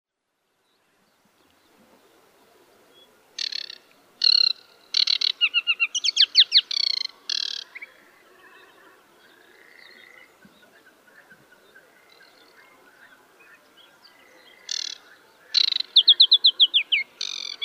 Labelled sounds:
Aquatic Warbler (Acrocephalus paludicola)
- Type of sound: song
- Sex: male
- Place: Biebrza National Park, Podlaskie Voivodeship, Poland
- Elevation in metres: 110
- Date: 2015-06-02 19:00
- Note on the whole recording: habitat: wet meadows